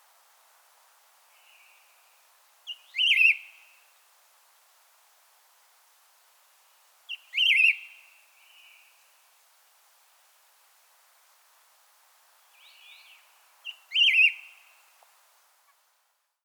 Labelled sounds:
White-whiskered Laughingthrush (Trochalopteron morrisonianum)
- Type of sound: song